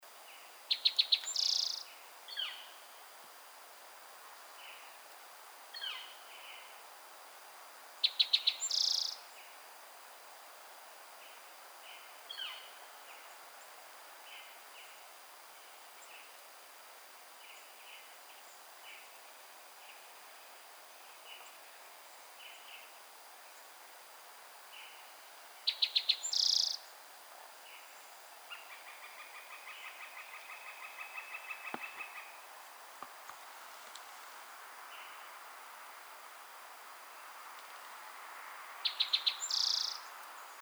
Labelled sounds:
Spotted Towhee (Pipilo maculatus)
- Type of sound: song
- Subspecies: montanus
- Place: Crest Trail, Chiricahua Mountains, United States
- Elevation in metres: 2600
- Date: 2009-09-20 08:02